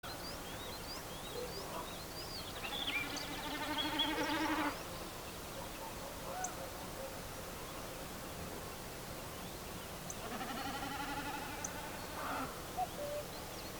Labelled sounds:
Common Snipe (Gallinago gallinago)
- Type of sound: song
- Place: Khonuu, Momskiy Natsional'nyy Ulus, Respublika Sakha (Yakutiya), Russian Federation
- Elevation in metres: 200
- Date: 2021-06-07 11:00
- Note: 3-4 sec